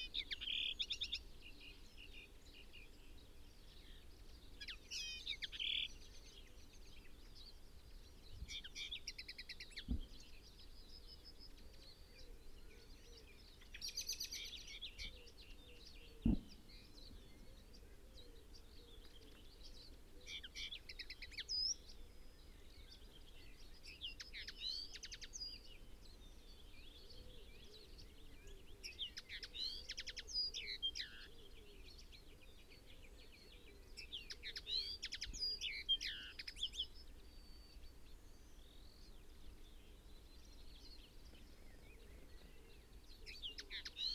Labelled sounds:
Common Linnet (Linaria cannabina)
- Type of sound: song